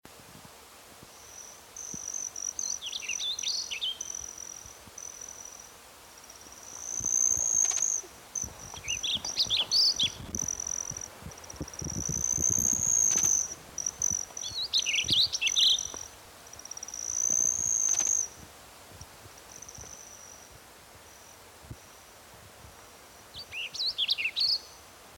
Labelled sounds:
Broad-tailed Hummingbird (Selasphorus platycercus)
- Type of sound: display, wing whine
- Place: Trail Canyon, White Mountains, Esmeralda, Nevada, United States
- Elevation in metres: 2400
- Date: 1995-06-03